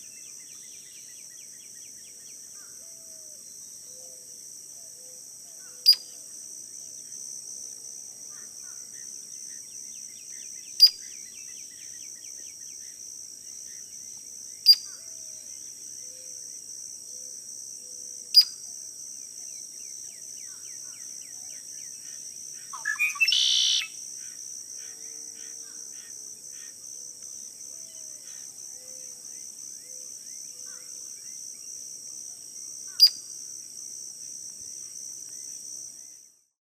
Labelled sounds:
Red-winged Blackbird (Agelaius phoeniceus)